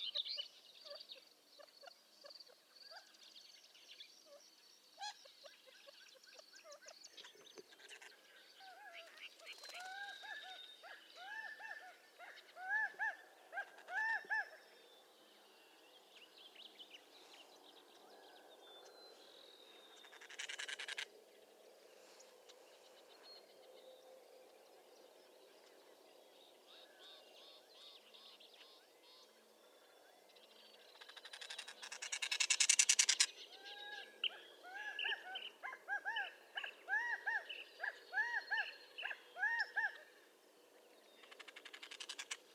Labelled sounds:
Gambel's Quail (Callipepla gambelii)